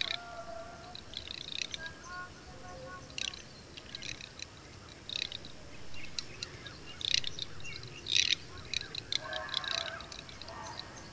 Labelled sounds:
Garganey (Spatula querquedula)
- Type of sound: call